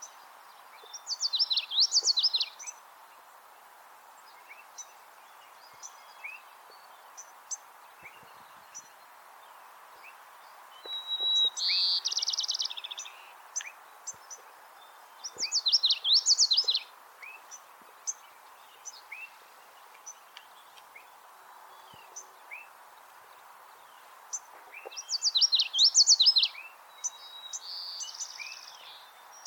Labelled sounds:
Common Yellowthroat (Geothlypis trichas)
- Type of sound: song
- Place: Half Moon Bay, San Mateo County, California, United States
- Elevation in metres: 10
- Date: 2020-06-21 07:00